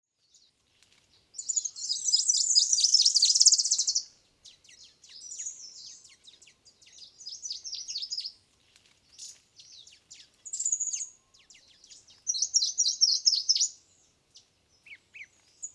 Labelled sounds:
Buff-barred Warbler (Phylloscopus pulcher)
- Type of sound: song
- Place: Cloud's End, Uttarakhand, India
- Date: 2019-04-18 5:54